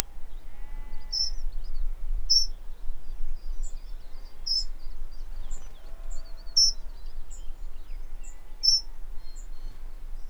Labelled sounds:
Dunnock (Prunella modularis)
- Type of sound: call
- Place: Whitesands (near St Davids), Pembrokeshire, Wales, United Kingdom
- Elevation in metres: 40
- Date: 2022-06-15 07:30